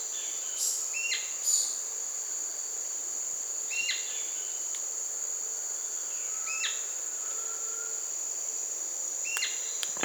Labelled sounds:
Amazonian Royal Flycatcher (Onychorhynchus coronatus)
- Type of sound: call
- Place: Reserva Natural Palmarí, Rio Javarí, AM, Brazil
- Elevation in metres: 79
- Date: 2020-10-05 15:00